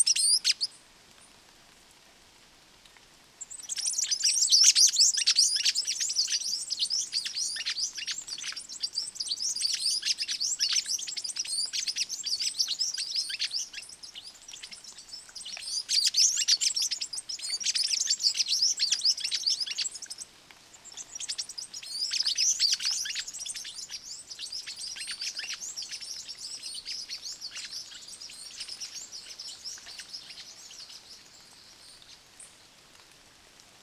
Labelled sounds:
Yellow-green Brushfinch (Atlapetes luteoviridis)
- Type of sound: song